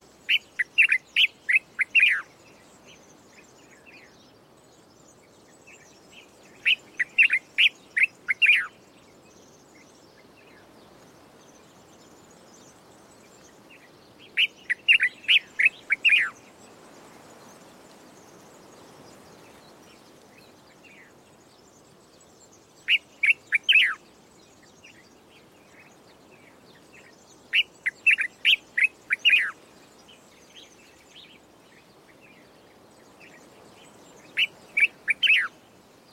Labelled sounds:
Common Bulbul (Pycnonotus barbatus)
- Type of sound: song
- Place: Oualidia, Morocco
- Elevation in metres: 0
- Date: 2012-05-02 06:00